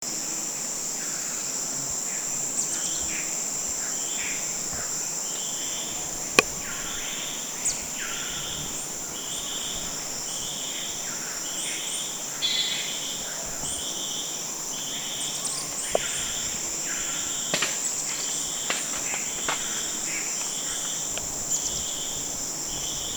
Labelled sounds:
Pale-rumped Swift (Chaetura egregia)
- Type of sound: flight call
- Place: Cujubim, Rondônia, Brazil
- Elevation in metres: 110
- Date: 2014-11-10 07:00
- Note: FCF00993 - Fonoteca Casa da Floresta